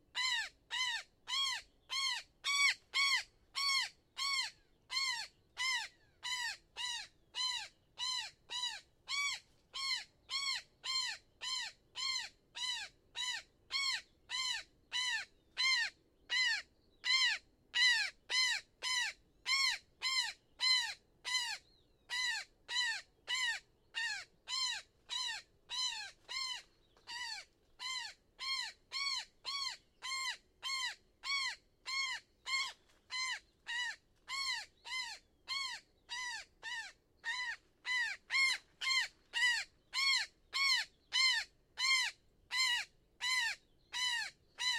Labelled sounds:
Brown Jay (Psilorhinus morio)
- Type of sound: call